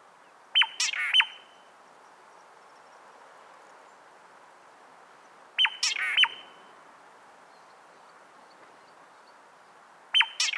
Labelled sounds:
Crimson-breasted Shrike (Laniarius atrococcineus)
- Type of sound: song